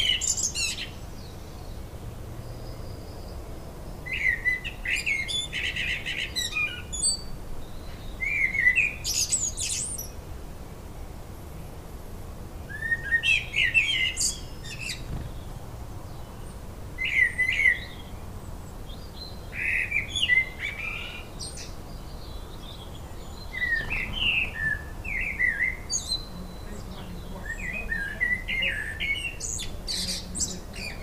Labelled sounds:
Common Blackbird (Turdus merula)
- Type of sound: song